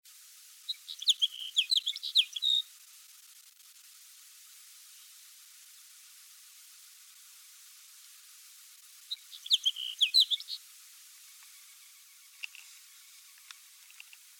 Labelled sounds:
Bell's Sparrow (Artemisiospiza belli)
- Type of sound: song
- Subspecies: canescens
- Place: Butterbredt Canyon, Kern County, California, United States
- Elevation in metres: 1200
- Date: 1995-05-25
- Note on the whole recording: recorded at "mid-day"; wind problems